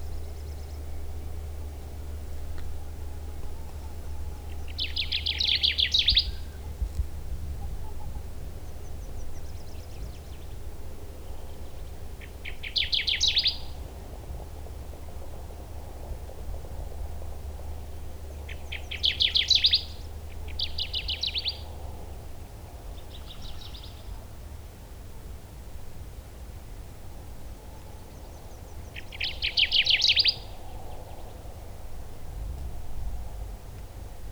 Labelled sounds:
Kirtland's Warbler (Setophaga kirtlandii)
- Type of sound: song